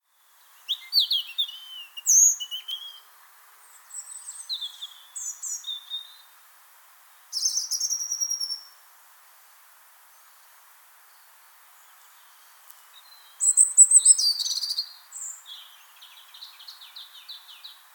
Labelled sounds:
European Robin (Erithacus rubecula)
- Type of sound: song
- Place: Estuário do Âncora, Caminha, Viana do Castelo, Portugal
- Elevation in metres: 0
- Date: 2022-01-14 17:54